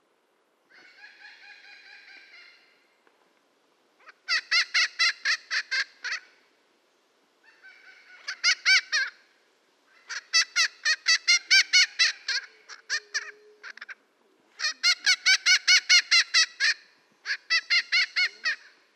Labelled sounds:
Thick-billed Parrot (Rhynchopsitta pachyrhyncha)
- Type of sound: call